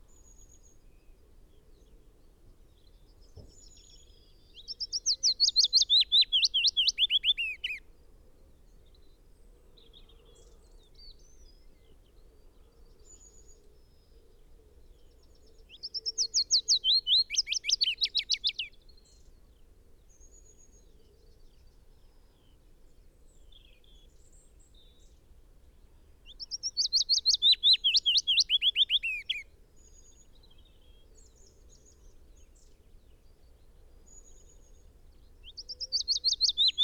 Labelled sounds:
Willow Warbler (Phylloscopus trochilus)
- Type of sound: song